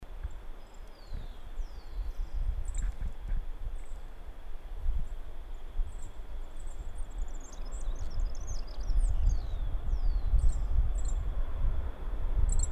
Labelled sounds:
Santa Marta Wren (Troglodytes monticola)
- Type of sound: call
- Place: Laguna #2, Complejo de Lagunas de Sevilla, Sierra Nevada de Santa Marta, Ciénaga, Magdalena, Colombia
- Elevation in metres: 3600
- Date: 2015-12-11 15:00
- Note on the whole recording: A couple responding to playback in patches of elfin forest with Libanothamnus sp., several other Asteracea, and grasses. December 2015 expedition to the highlands of the Sierra Nevada de Santa Marta to look for Blue-bearded Helmetcrest (Oxypogon cyanolaemus) My expedition photos clicking HERE Sebastian's expedition photos clicking HERE